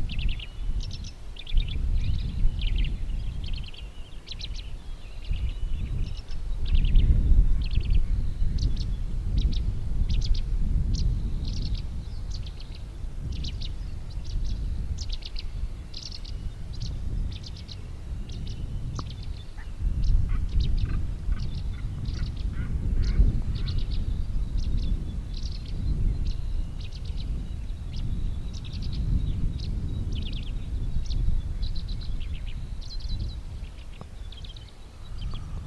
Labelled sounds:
Melodious Lark (Mirafra cheniana)